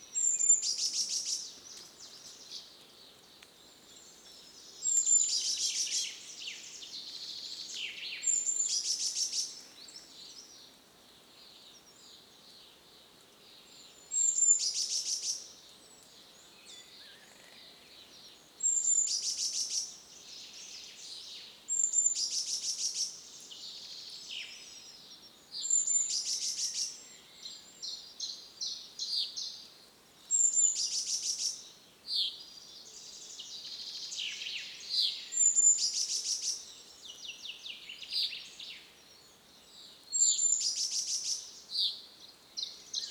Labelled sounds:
Eurasian Blue Tit (Cyanistes caeruleus)
- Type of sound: call